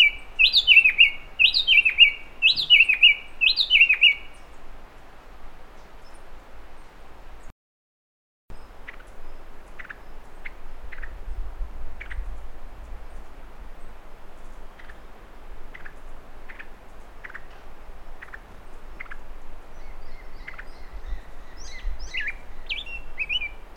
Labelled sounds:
Grey-breasted Wood Wren (Henicorhina leucophrys)